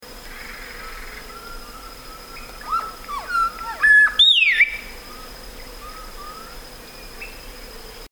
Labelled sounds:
Golden-winged Cacique (Cacicus chrysopterus)
- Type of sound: song
- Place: Cordillera, Departamento de Santa Cruz, Bolivia
- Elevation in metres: 320
- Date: 2019-05-09 06:30